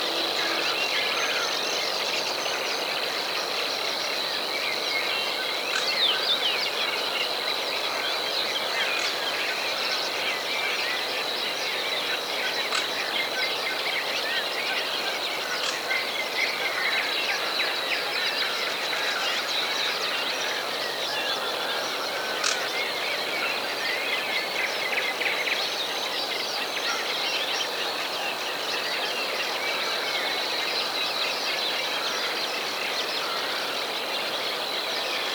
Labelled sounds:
Savi's Warbler (Locustella luscinioides)
- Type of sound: song